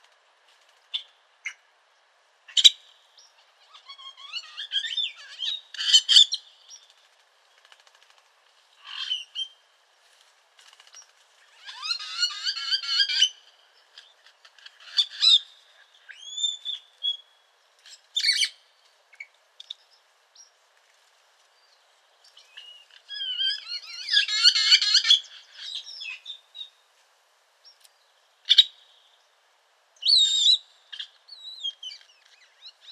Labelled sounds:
Great-tailed Grackle (Quiscalus mexicanus)